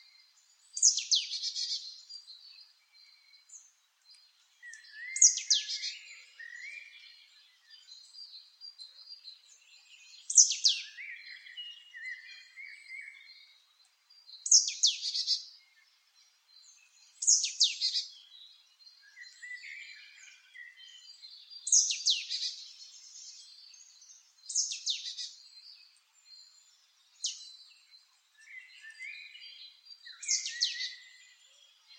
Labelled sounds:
Marsh Tit (Poecile palustris)
- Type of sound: call
- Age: adult
- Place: Klokočevik, Općina Garčin, Brodsko-posavska županija, Croatia
- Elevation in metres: 200
- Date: 2021-04-30 09:00